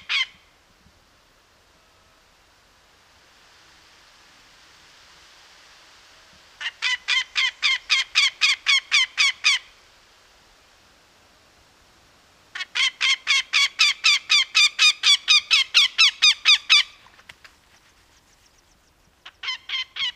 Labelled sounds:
Northern Goshawk (Accipiter gentilis)
- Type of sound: call
- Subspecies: atricapillus
- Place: Presque Isle, Aroostook Co., Maine, United States
- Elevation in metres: 220
- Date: 2010-05-12 11:00